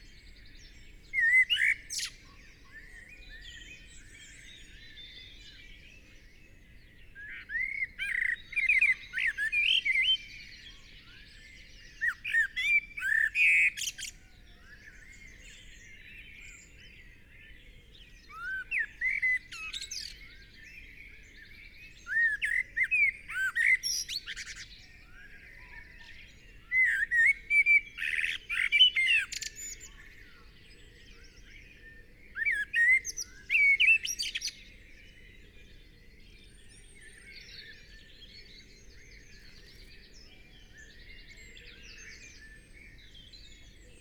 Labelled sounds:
Common Blackbird (Turdus merula)
- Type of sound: song
- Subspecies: merula
- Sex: male
- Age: adult
- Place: Ryedale District (near Helperthorpe), North Yorkshire, England, United Kingdom
- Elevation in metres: 80
- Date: 2020-04-14 06:23